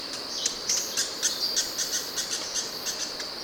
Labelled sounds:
Olive Sunbird (Cyanomitra olivacea)
- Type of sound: call
- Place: Vikongwa camp and general area, Ndundulu, Udzungwa Mts, Tanzania
- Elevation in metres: 1385
- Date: 2018-11-02 08:30
- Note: Volume increase applied using Audacity. Flyby call